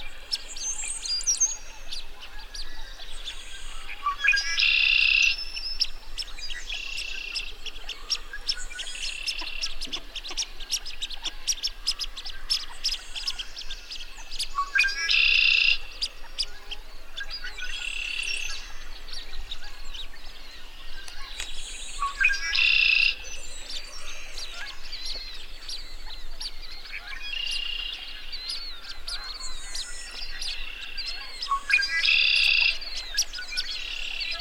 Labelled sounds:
Red-winged Blackbird (Agelaius phoeniceus)